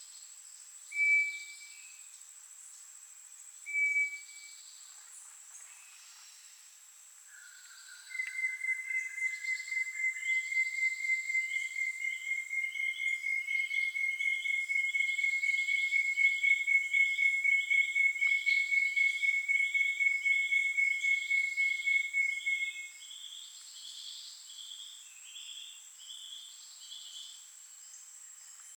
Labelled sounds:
Southern Nightingale-Wren (Microcerculus marginatus)
- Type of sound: song